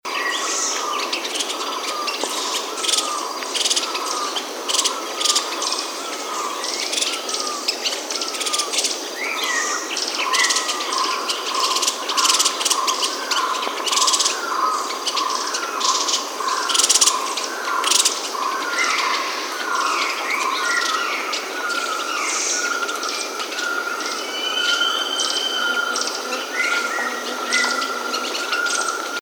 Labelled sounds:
Striated Yuhina (Staphida castaniceps)
- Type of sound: call
- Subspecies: plumbeiceps
- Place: Mishmi, nr Chidu (km10-12), Arunachal Pradesh, India
- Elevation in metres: 650
- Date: 2013-04-07 08:02
- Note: Chattering throughout the cut. Same birds as on XC157738